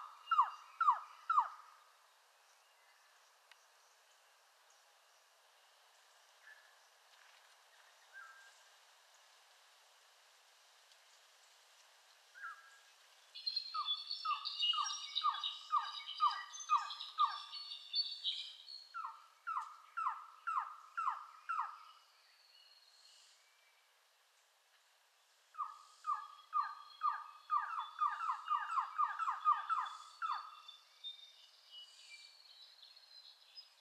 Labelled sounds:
Mountain Trogon (Trogon mexicanus)
- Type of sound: song